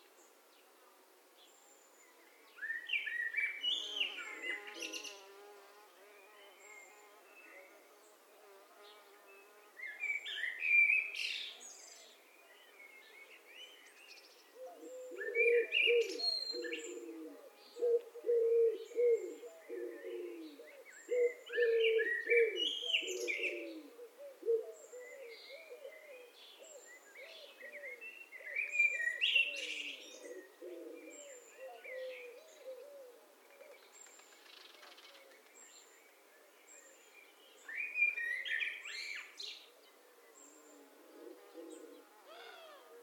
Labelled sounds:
Common Wood Pigeon (Columba palumbus)
- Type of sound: song